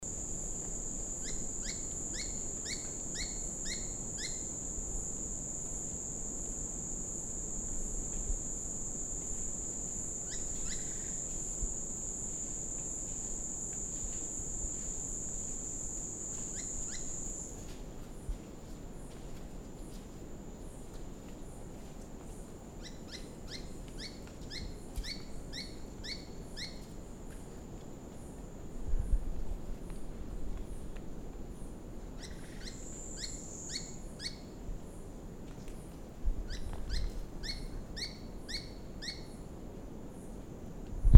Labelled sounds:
Buff-throated Tody-Tyrant (Hemitriccus rufigularis)
- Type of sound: song
- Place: Nuevo Mundo, Resguardo Indígena Jardín de la Sierra, Orito, Putumayo, Colombia
- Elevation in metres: 1000
- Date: 2016-05-22 14:00
- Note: First records of Buff-throated Tody-tyrant (Hemitriccus rufigularis) for Colombia found in the SE Andean slopes of Putumayo. A short note is already in preparation